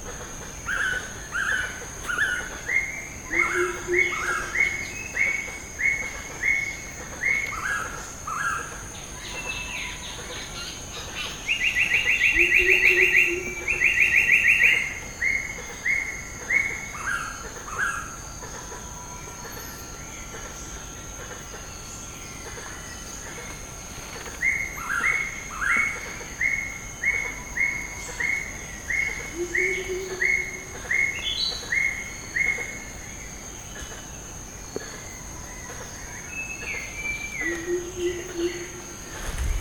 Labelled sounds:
Blue-winged Pitta (Pitta moluccensis)
- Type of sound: song